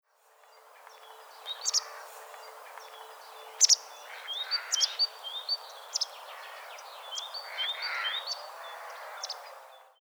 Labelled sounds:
White Wagtail (Motacilla alba)
- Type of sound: flight call
- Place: Naturpark Stromberg-Heuchelberg, Baden-Württemberg, Germany
- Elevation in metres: 320
- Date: 2015-03-21
- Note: Morning, vineyard